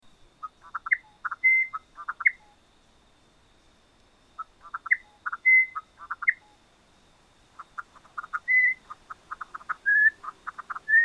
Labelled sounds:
Song Wren (Cyphorhinus phaeocephalus)
- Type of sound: call, song
- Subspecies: infuscatus
- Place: Las Heliconias Lodge, Volcan Tenorio, Alajuela, Costa Rica
- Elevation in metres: 800
- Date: 2011-02-22 06:20